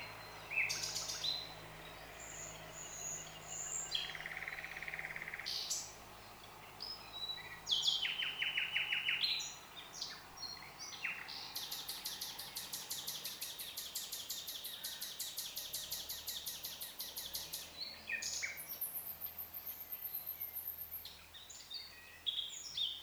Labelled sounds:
Common Nightingale (Luscinia megarhynchos)
- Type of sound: song